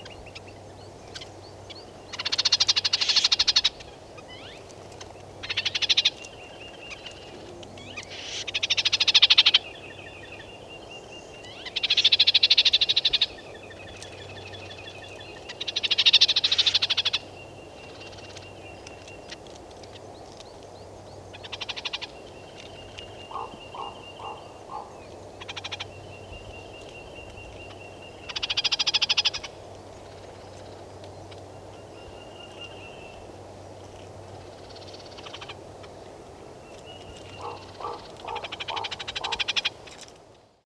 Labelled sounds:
Krüper's Nuthatch (Sitta krueperi)
- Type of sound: call